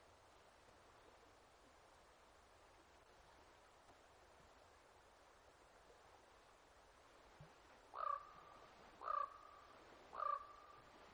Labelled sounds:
Northern Raven (Corvus corax)
- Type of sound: call
- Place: Nutuvukti Lake North, Alaska, United States
- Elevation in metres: 206
- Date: 2014-07-23